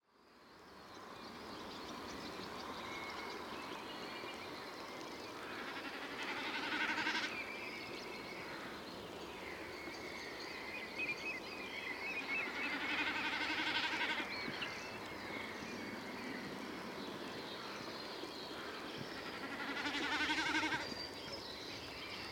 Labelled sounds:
Common Snipe (Gallinago gallinago)
- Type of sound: drumming
- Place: Sandemar, Sweden
- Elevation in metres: 10
- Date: 2022-05-07 08:30